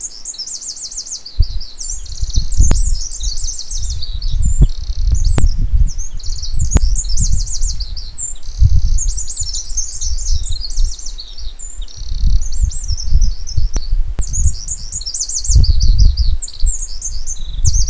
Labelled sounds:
Eurasian Wren (Troglodytes troglodytes)
- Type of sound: song
- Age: adult
- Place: Valle de Lecrín (near Lentegí), Granada, Andalusia, Spain
- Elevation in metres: 1200
- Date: 2021-04-25 10:45